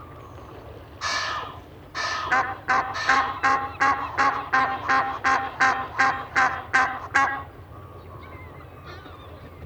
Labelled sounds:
Egyptian Goose (Alopochen aegyptiaca)
- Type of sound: call
- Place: Redhouse Reservoir, North Yorkshire, England, United Kingdom
- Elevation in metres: 10
- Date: 2022-12-03 07:00
- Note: calls of pair; 200Hz narrow band filter to reduce pump noise